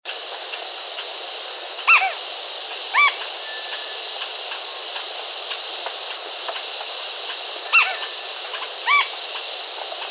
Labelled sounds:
Plain-crowned Spinetail (Synallaxis gujanensis)
- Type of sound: call, song
- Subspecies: huallagae
- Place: PNN Amacaycau, Leticia, Amazonas, Colombia
- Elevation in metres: 110
- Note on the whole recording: Apart from the obvious song, there are quiet contact notes throughout the track